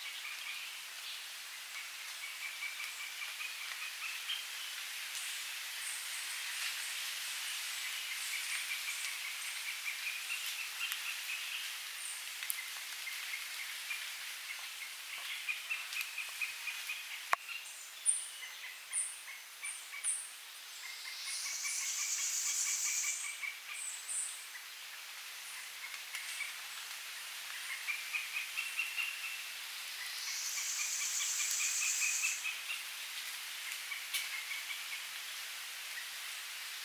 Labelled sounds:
White-chinned Thrush (Turdus aurantius)